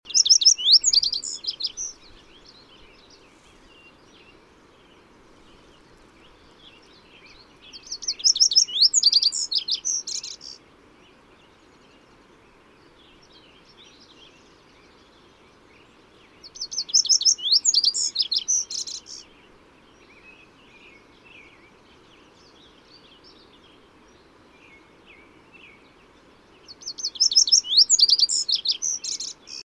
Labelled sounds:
Lazuli Bunting (Passerina amoena)
- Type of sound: song
- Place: Ellis Rd, Amador County, California, United States
- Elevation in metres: 1900
- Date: 2014-05-28 05:25